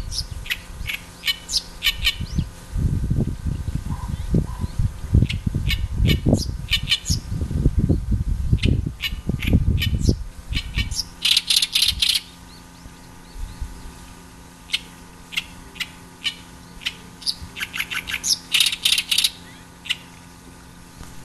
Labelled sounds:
Oriental Reed Warbler (Acrocephalus orientalis)
- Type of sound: song